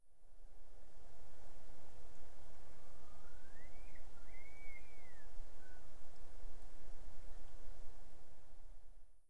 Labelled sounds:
Upland Sandpiper (Bartramia longicauda)
- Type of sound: song
- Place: North Slope, Alaska, United States
- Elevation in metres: 750
- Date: 2018-06-16 08:30